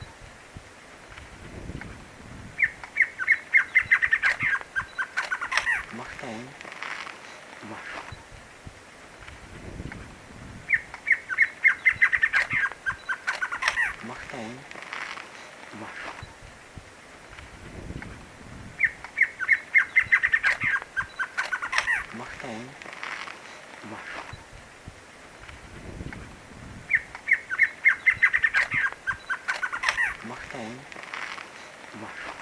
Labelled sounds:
Silvery-cheeked Antshrike (Sakesphorus cristatus)
- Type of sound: call
- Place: Santana do Riacho, Minas Gerais, Brazil
- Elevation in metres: 1100
- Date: 2017-09-02 07:30